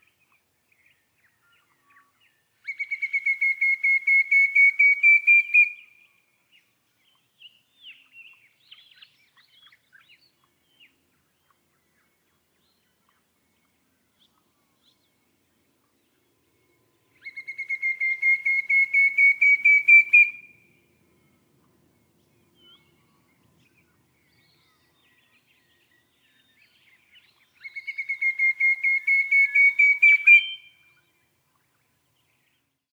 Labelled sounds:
Pallid Cuckoo (Cacomantis pallidus)
- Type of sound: call